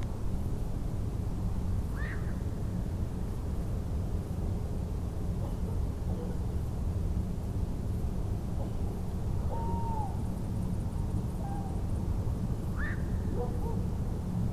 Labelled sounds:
Black-crowned Night Heron (Nycticorax nycticorax)
- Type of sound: nocturnal flight call